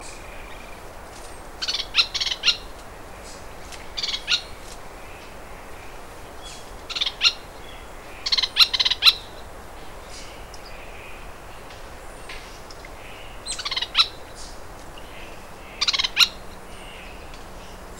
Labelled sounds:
Rufous-capped Spinetail (Synallaxis ruficapilla)
- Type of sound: song
- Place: Itatiaia National Park, Rio de Janeiro, Brazil
- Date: 2004-07-30 08:00
- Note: ID certainty 100%. (Archiv. tape 327 side B track 25 seq. A)